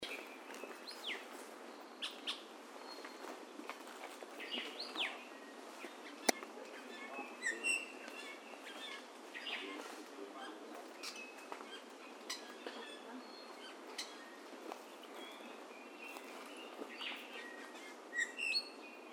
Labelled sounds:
Iiwi (Drepanis coccinea)
- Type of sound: call, song
- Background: Omao (Myadestes obscurus)
- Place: Pu'u O'o trail, E slope Mauna Kea, Hawai'i (Big Is), HA, United States
- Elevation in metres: 1750
- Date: 2008-03-24 13:45
- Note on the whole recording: Natural vocalizations from canopy of koa forest. Possibly a whisper song mimicking Elepaio?